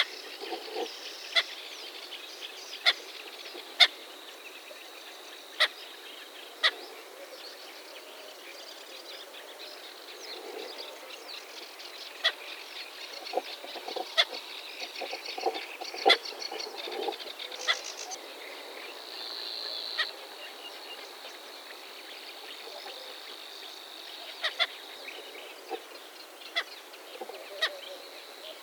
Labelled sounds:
Black-headed Gull (Chroicocephalus ridibundus)